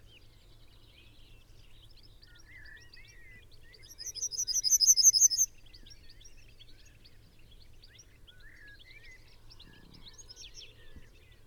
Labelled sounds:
Yellowhammer (Emberiza citrinella)
- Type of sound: song